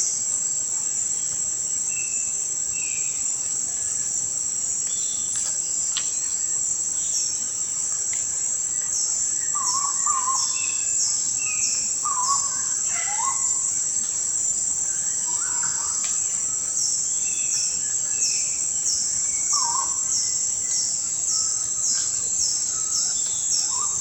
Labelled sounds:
Purple-throated Fruitcrow (Querula purpurata)
- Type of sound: song